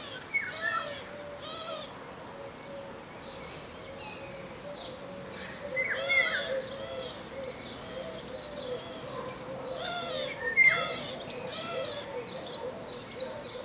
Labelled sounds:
Eurasian Golden Oriole (Oriolus oriolus)
- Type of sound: song